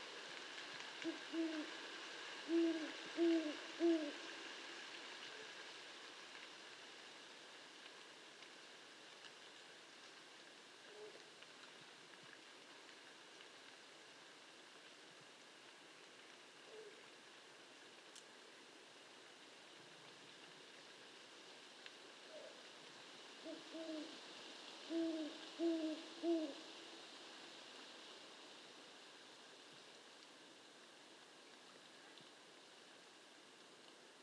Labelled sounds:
Great Horned Owl (Bubo virginianus)